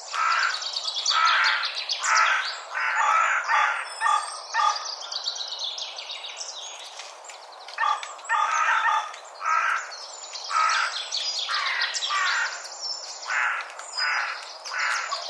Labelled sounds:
Carrion Crow (Corvus corone)